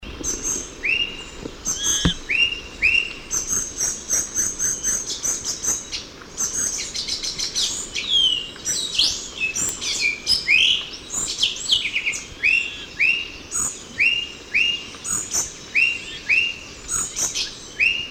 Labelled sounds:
Ochre-breasted Tanager (Chlorothraupis stolzmanni)
- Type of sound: dawn song
- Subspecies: dugandi
- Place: Esmeraldas: 7 km WNW Lita, Ecuador
- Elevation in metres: 900
- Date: 1991-11-25 05:52